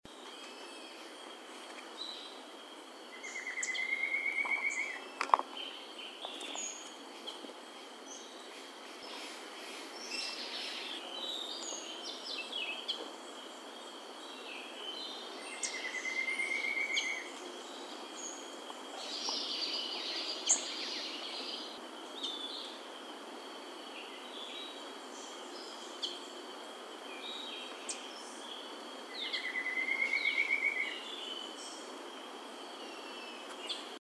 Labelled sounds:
Rusty-breasted Antpitta (Grallaricula ferrugineipectus)
- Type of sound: song
- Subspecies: ferrugineipectus
- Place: San Isidro quarry, Barinas, Venezuela
- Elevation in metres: 1500
- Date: 2008-01-23 09:00
- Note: Response to playback from dense understory beside shade coffee plantation